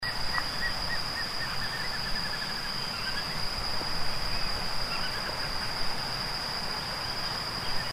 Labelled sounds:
Plain Antvireo (Dysithamnus mentalis)
- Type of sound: call, song
- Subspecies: mentalis
- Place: Reserva Yasi Yatere (area PP Mocona), El Soberbio, Guarani, Misiones, Argentina
- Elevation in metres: 140
- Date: 2012-12-30 08:30